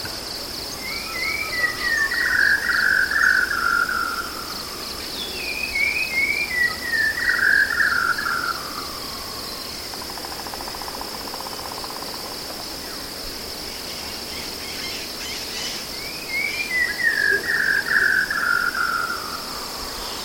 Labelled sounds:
White-browed Shama (Copsychus luzoniensis)
- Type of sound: song
- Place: Subic Bay, Bataan, Central Luzon, Philippines
- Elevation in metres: 160
- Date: 2016-02-19 07:30